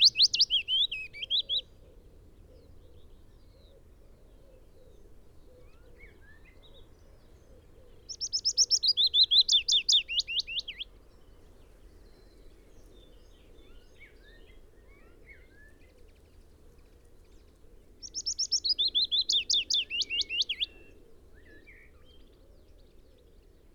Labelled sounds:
Willow Warbler (Phylloscopus trochilus)
- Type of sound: song